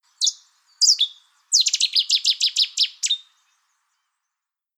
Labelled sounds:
Cetti's Warbler (Cettia cetti)
- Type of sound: song
- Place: S´Albufera, Mallorca, Spain
- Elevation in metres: 0
- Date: 2017-03-10 10:00